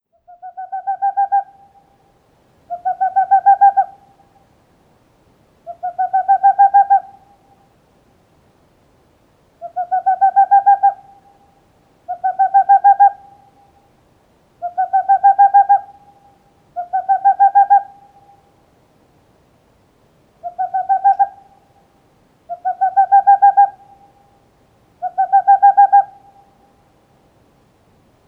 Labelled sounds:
Boreal Owl (Aegolius funereus)
- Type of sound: song
- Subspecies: funereus
- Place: Tuksi / Bergsby, Lääne-Nigula Parish, Lääne maakond, Estonia
- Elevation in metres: 20
- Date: 2020-04-20 22:00